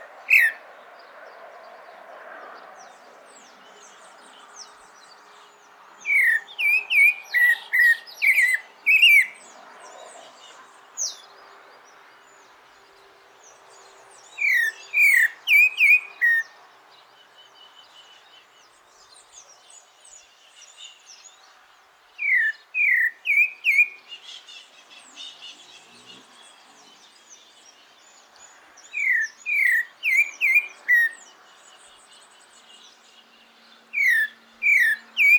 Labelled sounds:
Pale-breasted Thrush (Turdus leucomelas)
- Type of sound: song